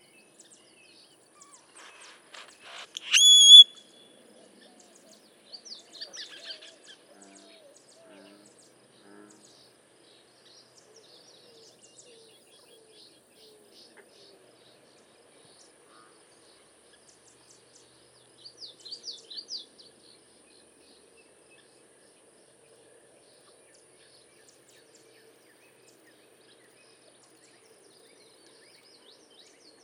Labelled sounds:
Great-tailed Grackle (Quiscalus mexicanus)